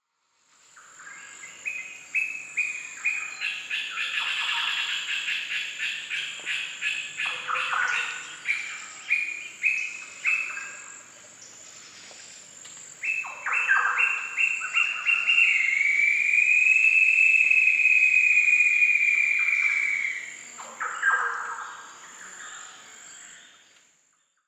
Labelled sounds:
Yellow-billed Kingfisher (Syma torotoro)
- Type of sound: call, song
- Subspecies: flavirostris
- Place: Cook's Hut Camping Area, Iron Range National Park, Queensland, Australia
- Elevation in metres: 40
- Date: 2018-08-28 06:30